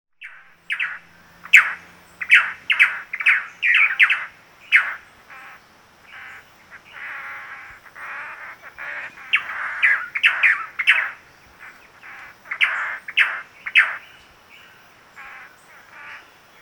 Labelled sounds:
Blue Manakin (Chiroxiphia caudata)
- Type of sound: call, song
- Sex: male
- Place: RPPN Serra Bonita, Camacan, Bahia., Brazil
- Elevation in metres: 850
- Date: 2017-06-12 07:30
- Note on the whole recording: • 4 birds in a lek